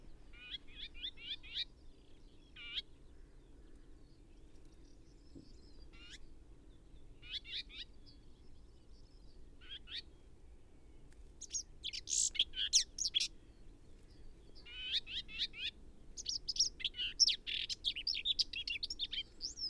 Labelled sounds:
Common Whitethroat (Curruca communis)
- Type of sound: call, song
- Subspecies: communis
- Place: Ryedale District, (near West Lutton), North Yorkshire, England, United Kingdom
- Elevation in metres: 100
- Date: 2019-04-23 06:28
- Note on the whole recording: Whitethroat call ... song ... not filtered ... parabolic ... background noise